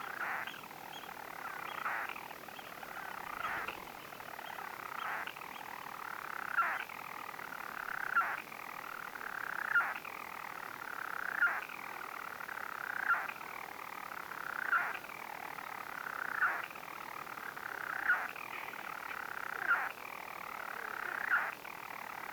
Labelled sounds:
European Storm Petrel (Hydrobates pelagicus)
- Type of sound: call